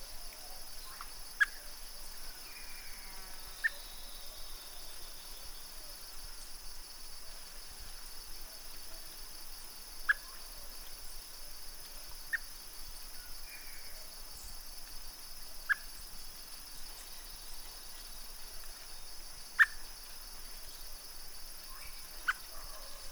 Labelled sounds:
Black-billed Thrush (Turdus ignobilis)
- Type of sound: call